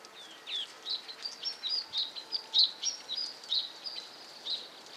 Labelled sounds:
White-winged Snowfinch (Montifringilla nivalis)
- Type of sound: song
- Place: Le Reposoir, Haute-Savoie, Auvergne-Rhône-Alpes, France
- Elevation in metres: 1900
- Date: 2020-06-11 07:00